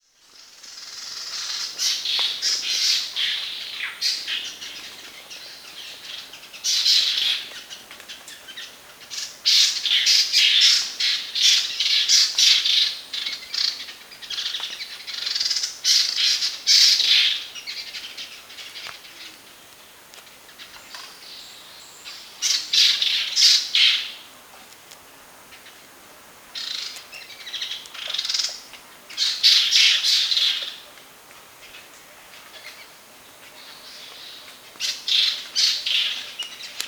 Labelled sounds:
Pin-striped Tit-Babbler (Mixornis gularis)
- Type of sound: call
- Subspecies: connectens
- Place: Khlong Mon Substation, Khlong Saeng Wildlife Sanctuary, Suratthani Province, Thailand
- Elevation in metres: 110
- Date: 2016-04-28 06:50